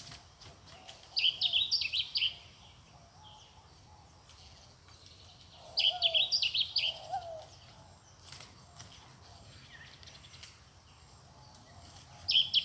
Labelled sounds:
Lemon-bellied Flyrobin (Microeca flavigaster)
- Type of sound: song